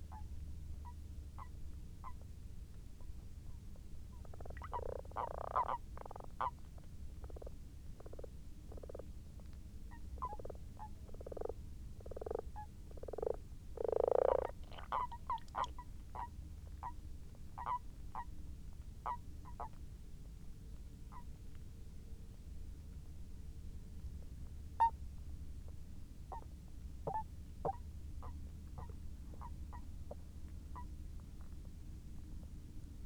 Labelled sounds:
Common Toad (Bufo bufo)
- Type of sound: advertisement call